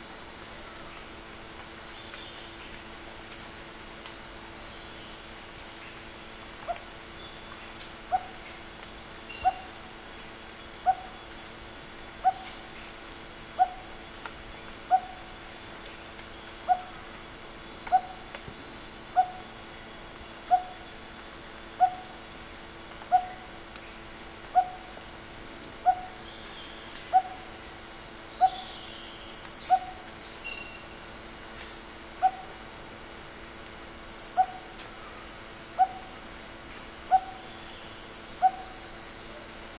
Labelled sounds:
Coppersmith Barbet (Psilopogon haemacephalus)
- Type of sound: song